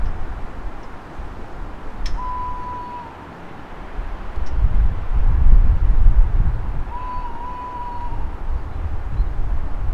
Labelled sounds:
Tawny Owl (Strix aluco)
- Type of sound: song
- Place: Great Britain (near London), Greater London, England, United Kingdom
- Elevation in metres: 70
- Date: 2021-02-24 18:36